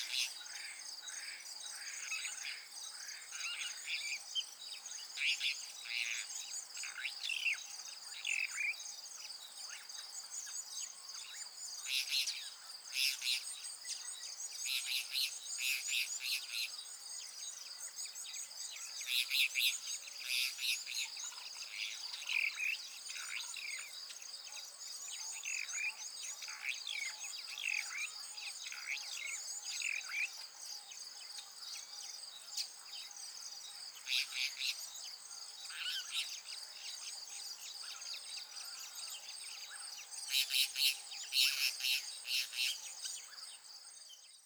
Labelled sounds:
Yellow-billed Shrike (Corvinella corvina)